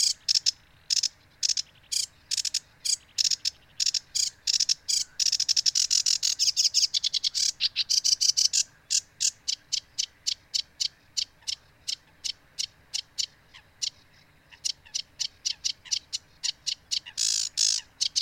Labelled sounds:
Sedge Warbler (Acrocephalus schoenobaenus)
- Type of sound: song